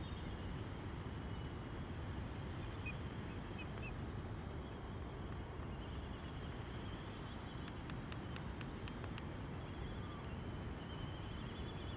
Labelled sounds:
Black-footed Albatross (Phoebastria nigripes)
- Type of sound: call